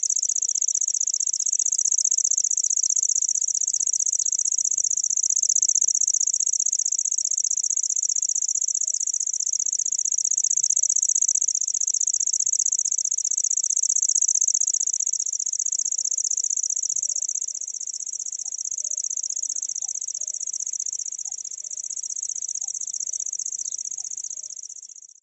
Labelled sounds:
Lanceolated Warbler (Locustella lanceolata)
- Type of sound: song